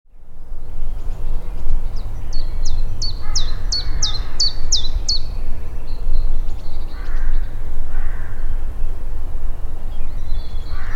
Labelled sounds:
Common Chiffchaff (Phylloscopus collybita)
- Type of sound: call, song
- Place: Domaine de Ripaille, Haute-Savoie, Rhone-Alpes, France
- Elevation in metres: 400
- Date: 2013-04-16